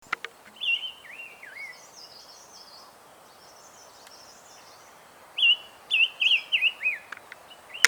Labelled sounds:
Rufous-backed Sibia (Leioptila annectens)
- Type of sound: call, song
- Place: Mon Pin, Amphoe Fang, Chang Wat Chiang Mai, Thailand
- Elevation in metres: 1600
- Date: 2016-03-29 08:00